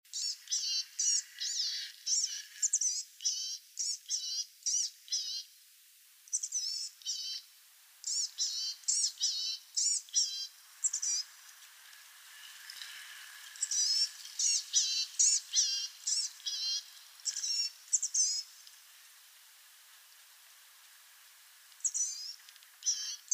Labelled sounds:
Blue-grey Gnatcatcher (Polioptila caerulea)
- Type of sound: call, song
- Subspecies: obscura
- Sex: male
- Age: adult
- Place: Llano El Conejo and El Huico N of Mike's Sky Ranch, Baja California, Mexico
- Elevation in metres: 1300
- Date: 2021-05-19 09:21
- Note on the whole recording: singing while foraging 3 m up in ribbonwood, 2 m up in chamise; interval altered at 1:33